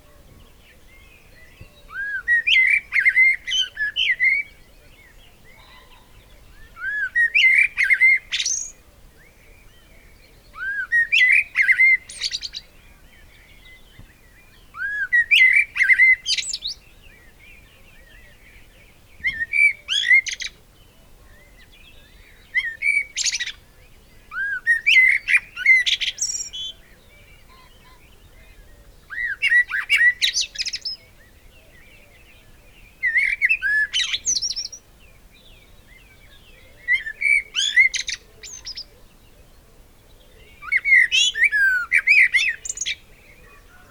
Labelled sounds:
Common Blackbird (Turdus merula)